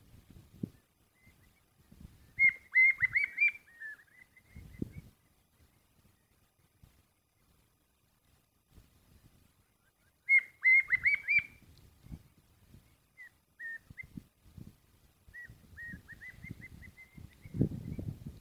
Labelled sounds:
Tawny Antpitta (Grallaria quitensis)
- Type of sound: song